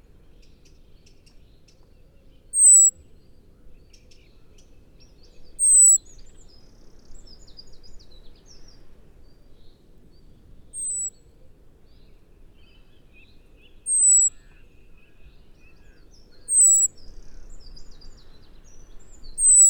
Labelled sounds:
Song Thrush (Turdus philomelos)